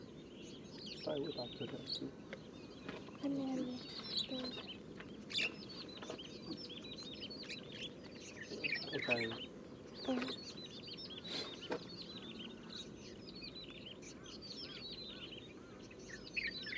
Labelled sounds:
Yellow-bellied Prinia (Prinia flaviventris)
- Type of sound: song
- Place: Fenglin Township, Taiwan
- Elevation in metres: 80
- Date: 2021-03-30 07:00